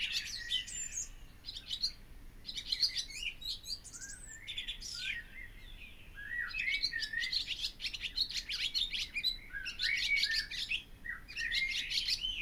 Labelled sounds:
Barn Swallow (Hirundo rustica)
- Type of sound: song